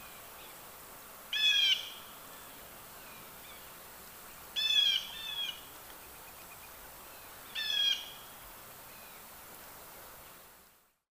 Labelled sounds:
Blue Jay (Cyanocitta cristata)
- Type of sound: call